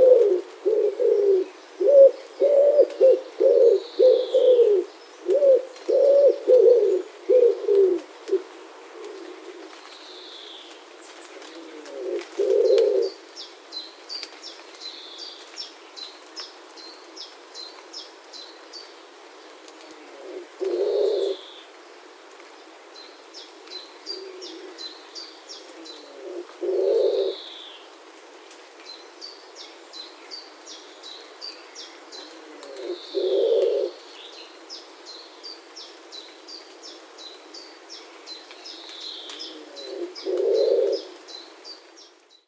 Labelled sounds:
Common Wood Pigeon (Columba palumbus)
- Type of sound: song